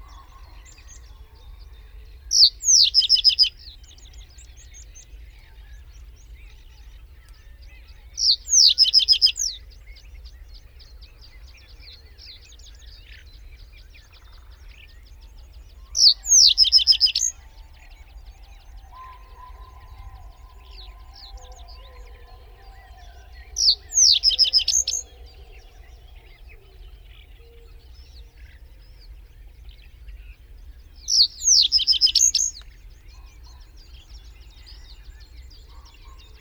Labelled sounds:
Common Reed Bunting (Emberiza schoeniclus)
- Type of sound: song